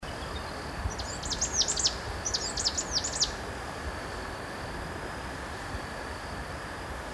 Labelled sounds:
Red-collared Myzomela (Myzomela rosenbergii)
- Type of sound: song
- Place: 7 corners, near Tari Gap, Southern Highlands, Papua New Guinea
- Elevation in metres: 2680
- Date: 2006-12-24 17:25
- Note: Seen. Tape ref. A 578-580